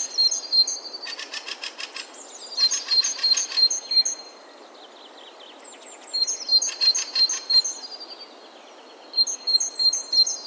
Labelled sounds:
Great Tit (Parus major)
- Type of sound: song